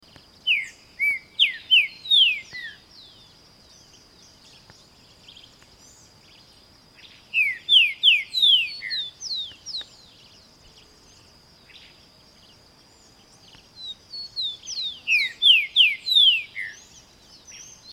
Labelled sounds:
Green-winged Saltator (Saltator similis)
- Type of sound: song
- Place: Tacuarembó, Uruguay
- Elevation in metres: 280
- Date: 2014-12-16 10:30